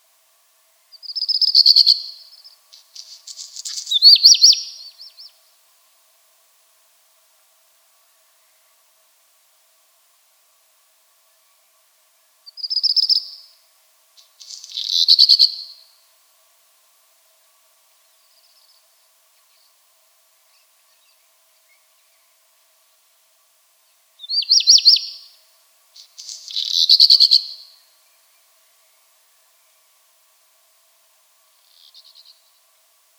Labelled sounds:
Black Redstart (Phoenicurus ochruros)
- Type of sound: song